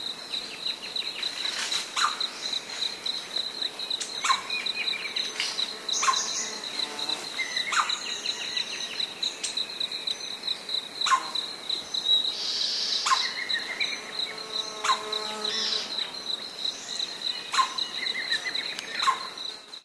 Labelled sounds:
Stresemann's Bristlefront (Merulaxis stresemanni)